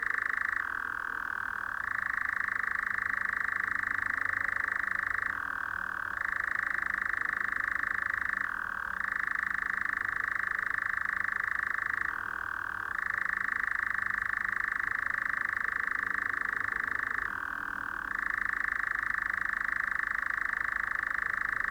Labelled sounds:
European Nightjar (Caprimulgus europaeus)